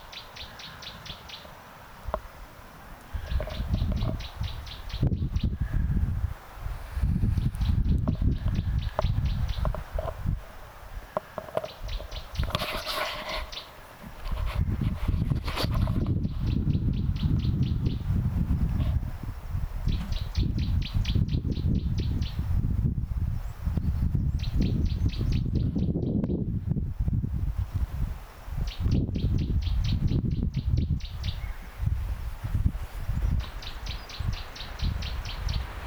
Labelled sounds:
Green-backed Camaroptera (Camaroptera brachyura)
- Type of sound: call